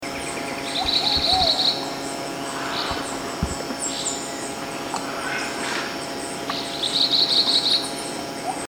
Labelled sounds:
Rufous-bellied Euphonia (Euphonia rufiventris)
- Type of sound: song
- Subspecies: rufiventris
- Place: Novo Progresso, State of Pará, Brazil
- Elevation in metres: 260
- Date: 2019-06-18 07:30